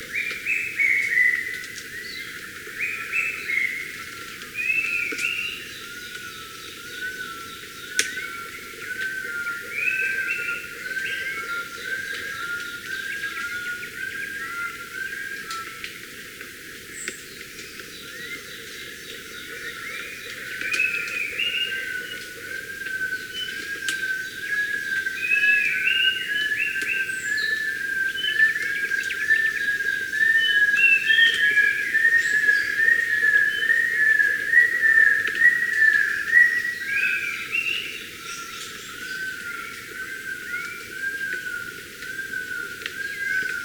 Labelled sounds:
Barred Long-tailed Cuckoo (Cercococcyx montanus)
- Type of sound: song
- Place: Suni camp, Chita Forest, southern Udzungwa Scarp, Tanzania
- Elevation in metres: 1502
- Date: 2019-07-13 06:36